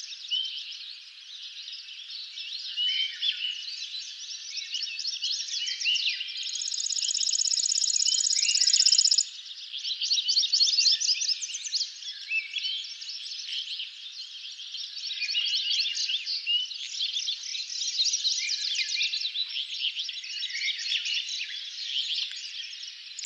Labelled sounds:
Chipping Sparrow (Spizella passerina)
- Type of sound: song